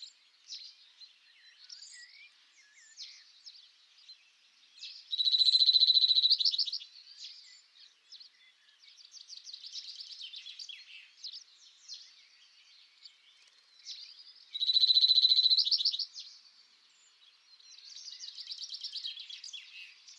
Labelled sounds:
Cirl Bunting (Emberiza cirlus)
- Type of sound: song